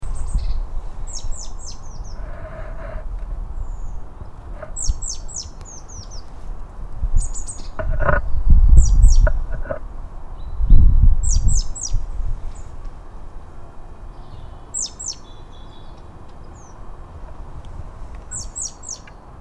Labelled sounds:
Great Tit (Parus major)
- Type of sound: call
- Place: Upper Lodge Wood, Stanmer Park, Brighton, United Kingdom
- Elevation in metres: 160
- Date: 2012-02-04 09:30
- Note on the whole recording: bird seen calling - making the three-note call